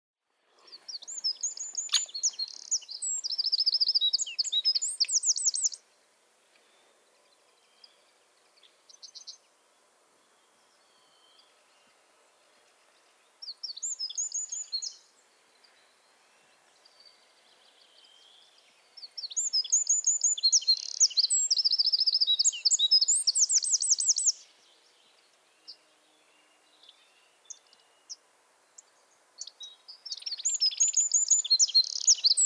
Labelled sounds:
Eurasian Wren (Troglodytes troglodytes)
- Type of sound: song
- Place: Helgøya, Ringsaker, Hedmark, Norway
- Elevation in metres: 280
- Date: 2017-05-02 09:10